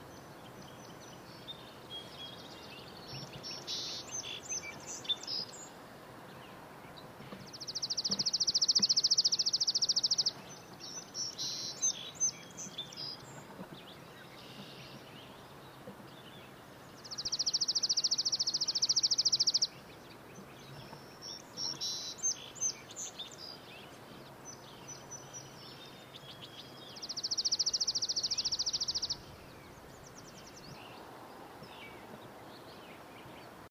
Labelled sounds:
Chipping Sparrow (Spizella passerina)
- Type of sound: song